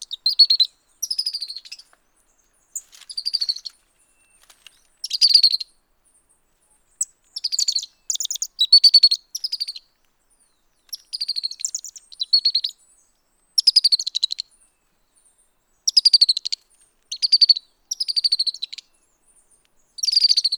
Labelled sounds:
Marcapata Spinetail (Cranioleuca marcapatae)
- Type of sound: song